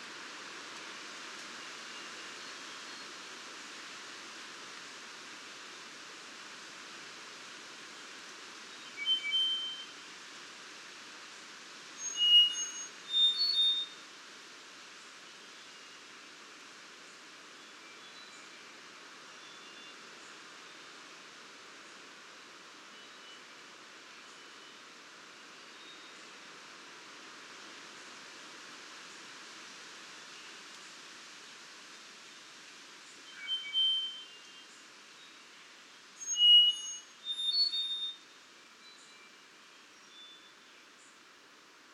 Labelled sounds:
Black-faced Solitaire (Myadestes melanops)
- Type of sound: song